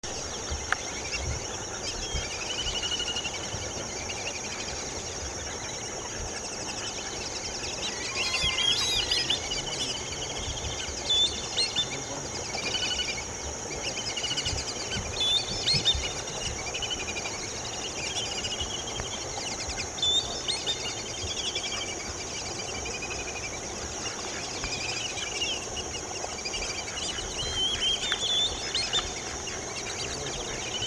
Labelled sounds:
Black-bellied Whistling Duck (Dendrocygna autumnalis)
- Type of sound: call
- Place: Granja Montelindo (Palestina, Caldas), Colombia
- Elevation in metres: 1050
- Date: 2013-01-19 08:16
- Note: vocalizations of some individuals (in a group of at least 80)